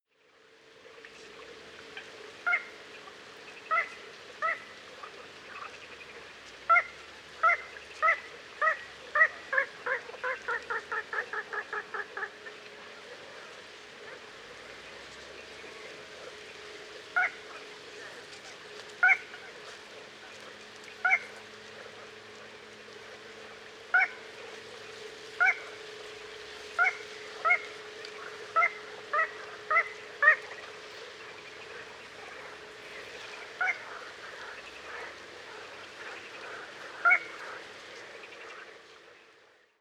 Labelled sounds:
Little Crake (Zapornia parva)
- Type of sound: song
- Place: Wetering, Wetering (near Nederland), Steenwijkerland, Overijssel, Netherlands
- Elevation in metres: 0
- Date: 2021-06-04 23:22